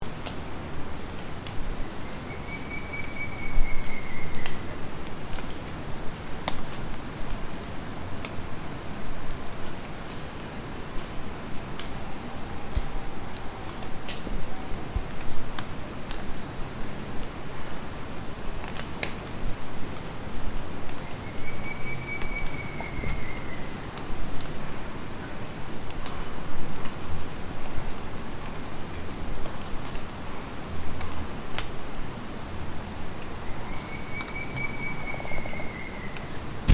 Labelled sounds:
Cocoa Woodcreeper (Xiphorhynchus susurrans)
- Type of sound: song
- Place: Liborina, Antioquia, Colombia
- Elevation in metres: 460
- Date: 2017-07-21 17:00
- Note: Same male as XC433502 but 9 minutes later